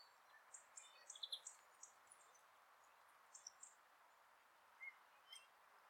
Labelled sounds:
European Greenfinch (Chloris chloris)
- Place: Alacantí (near San Vicente del Raspeig), Alicante, Comunidad Valenciana, Spain
- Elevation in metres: 90
- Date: 2021-01-19 17:30
- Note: I think that this could be Greenfinch, at around 1 second into the recording? Could it be Blackcap in the background?